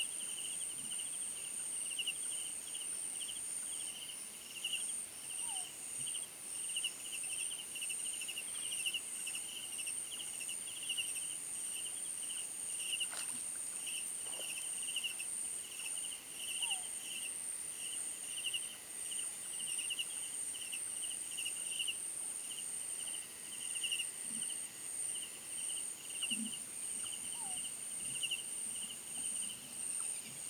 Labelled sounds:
Collared Scops Owl (Otus lettia)
- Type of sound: song